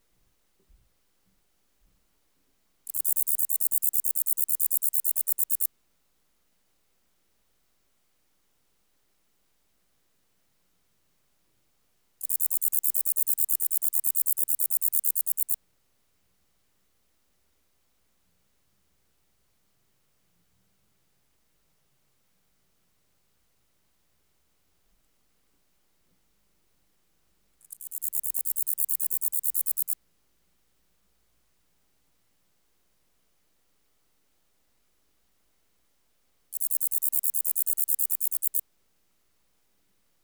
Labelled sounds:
Croatian Meadow Bush-cricket (Bicolorana kraussi)
- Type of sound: calling song